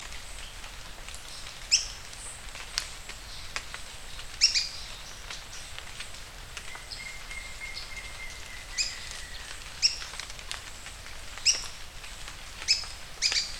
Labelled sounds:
White-throated Spadebill (Platyrinchus mystaceus)
- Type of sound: call
- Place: Ubatuba - Folha Seca road, Sao Paulo, Brazil
- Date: 2004-07-23 07:15
- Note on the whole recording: ID certainty 100%. (Archiv. tape 321 side B track 18 seq. A)